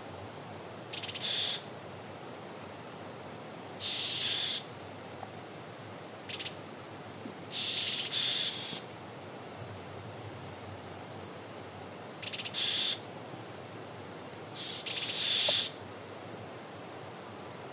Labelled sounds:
Mexican Chickadee (Poecile sclateri)
- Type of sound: call